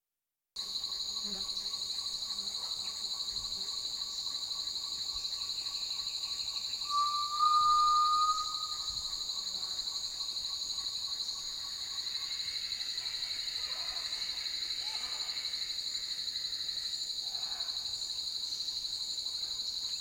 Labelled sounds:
Cinereous Tinamou (Crypturellus cinereus)
- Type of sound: song
- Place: PNN Chiribiquete, Solano, Caquetá, Colombia
- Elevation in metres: 350
- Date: 2000-01-01